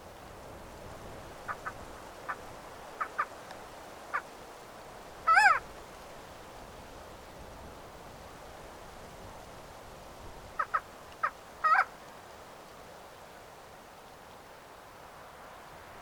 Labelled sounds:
Purple Roller (Coracias naevius)
- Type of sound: call